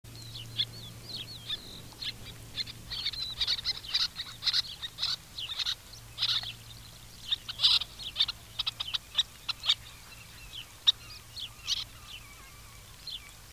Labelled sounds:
Little Tern (Sternula albifrons)
- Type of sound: flight call
- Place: salinas de bonanza, sanlúcar de barrameda, cádiz, andalucía, Spain
- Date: 2016-06-18